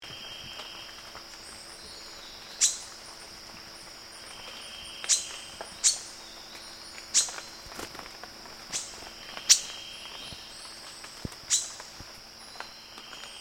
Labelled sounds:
Mindanao Blue Fantail (Rhipidura superciliaris)
- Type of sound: call
- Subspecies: superciliaris
- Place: Mindanao; Zamboanga, Pasonanca Watershed Reserve, Japa, Philippines
- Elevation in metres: 500
- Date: 2009-12-13
- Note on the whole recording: Previously published on AVoCet as AV10981. Certainty: 100%. ID determined by: not specifically indicated; recordist normally sees birds recorded and indicates if any question. GPS: recordist's estimate